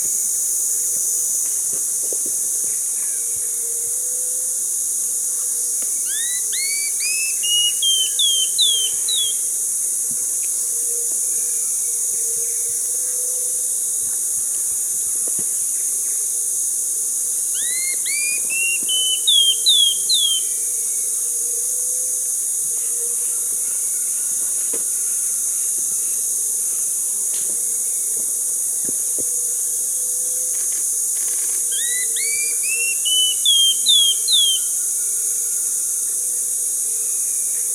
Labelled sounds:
Olivaceous Woodcreeper (Sittasomus griseicapillus)
- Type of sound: song